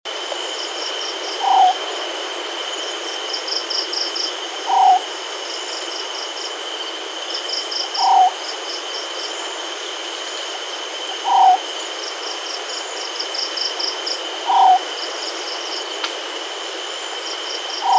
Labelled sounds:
Oriental Scops Owl (Otus sunia)
- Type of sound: song
- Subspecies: modestus
- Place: Wild Grass Resort, Chidiya Tapu, South Andaman, Andaman and Nicobar Islands, India
- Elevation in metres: 30
- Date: 2015-01-01 19:00
- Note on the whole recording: Same as XC213910. Perched low down on forest edge in response to playback. Clear night with 3/4 moon